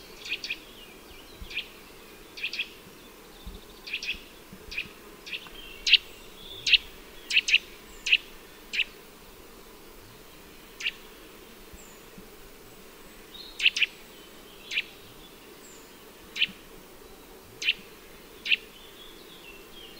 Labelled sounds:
Eurasian Nuthatch (Sitta europaea)
- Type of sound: call